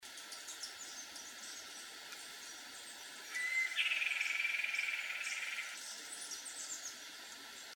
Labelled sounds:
Yellow-billed Cacique (Amblycercus holosericeus)